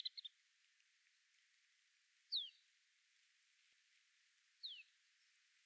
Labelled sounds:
Snow Bunting (Plectrophenax nivalis)
- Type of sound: call, flight call
- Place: Dahme-Spreewald (near Heidesee), Brandenburg, Germany
- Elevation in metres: 40
- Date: 2023-11-28 09:43